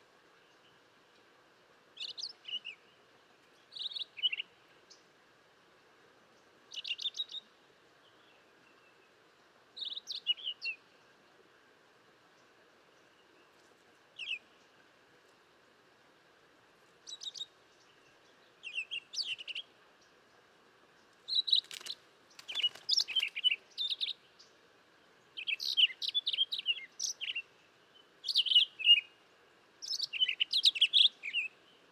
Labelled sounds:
Townsend's Solitaire (Myadestes townsendi)